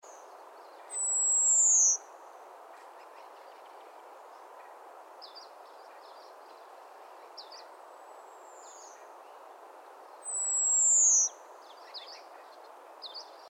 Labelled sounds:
Hume's Leaf Warbler (Phylloscopus humei)
- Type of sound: song
- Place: Okinsky District, Buryatiya Republits, Russian Federation
- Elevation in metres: 2100
- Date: 2019-06-11 05:30